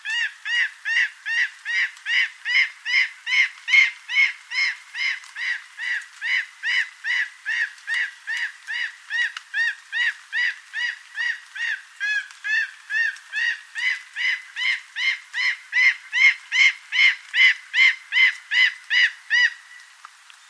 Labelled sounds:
Mountain Caracara (Phalcoboenus megalopterus)
- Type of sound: call
- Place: Cotapata Trail (behind the petrol station), La Paz, Bolivia
- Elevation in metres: 3500
- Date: 2015-05-12 08:00